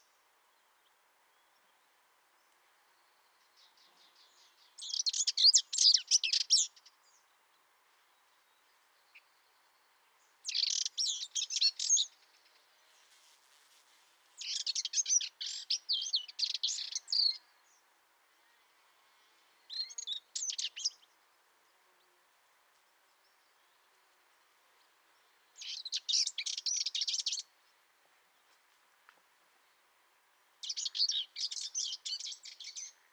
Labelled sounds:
Moltoni's Warbler (Curruca subalpina)
- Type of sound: song